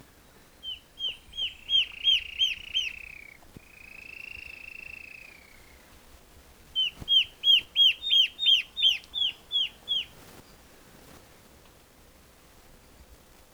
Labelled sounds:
Slender Antbird (Rhopornis ardesiacus)
- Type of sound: song
- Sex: male
- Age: adult
- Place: Boa Nova dry forest, Bahia, Brazil
- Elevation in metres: 950
- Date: 2022-09-20 07:30